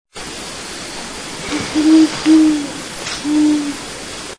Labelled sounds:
Great Horned Owl (Bubo virginianus)
- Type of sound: song
- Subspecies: nacurutu
- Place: Estancia Santa Olga, Formosa, Argentina
- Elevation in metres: 100
- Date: 2006-06-11